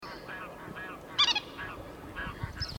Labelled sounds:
Common Moorhen (Gallinula chloropus)
- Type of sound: call
- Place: Dalkarlskärret, Uppsala-Näs, Uppland, Sweden
- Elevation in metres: 40
- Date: 2011-04-18 20:00